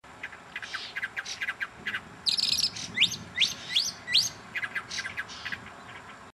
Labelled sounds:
Chilean Mockingbird (Mimus thenca)
- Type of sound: song
- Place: Mahuida, La Reina, Santiago, Chile
- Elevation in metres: 700
- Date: 2008-06-15 12:05